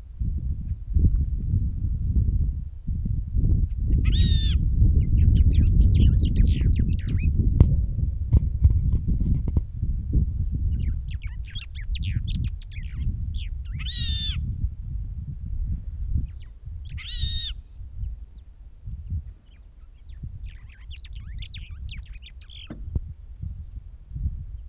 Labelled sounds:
Cape Longclaw (Macronyx capensis)
- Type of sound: call